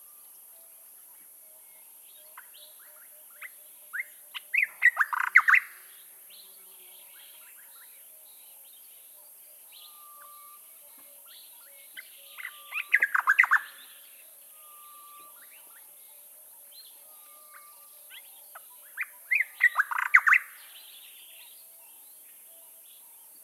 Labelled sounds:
Eastern Nicator (Nicator gularis)
- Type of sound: song